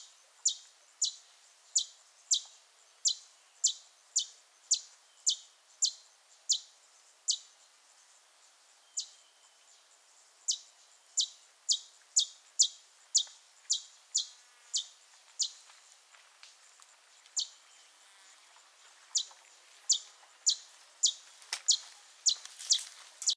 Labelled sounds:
Common Bush Tanager (Chlorospingus flavopectus)
- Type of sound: song